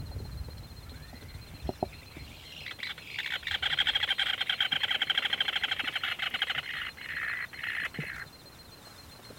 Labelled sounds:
Galapagos Crake (Laterallus spilonota)
- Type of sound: song
- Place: Bellavista, Santa Cruz, Islas Galápagos, Ecuador
- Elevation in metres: 650
- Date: 2022-11-03 10:00